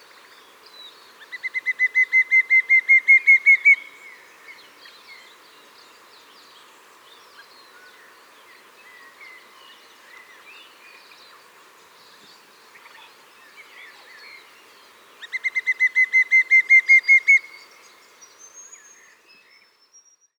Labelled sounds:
Pallid Cuckoo (Cacomantis pallidus)
- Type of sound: song